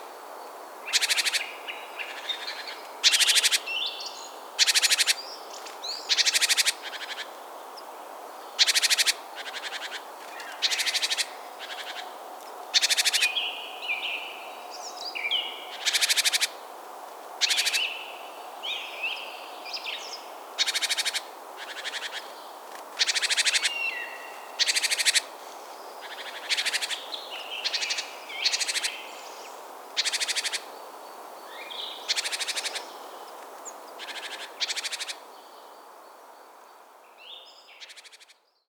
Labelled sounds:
Great Tit (Parus major)
- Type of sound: alarm call